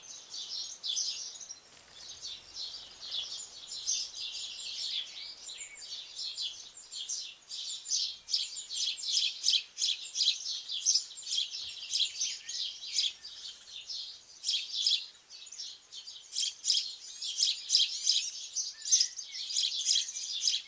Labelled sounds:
House Sparrow (Passer domesticus)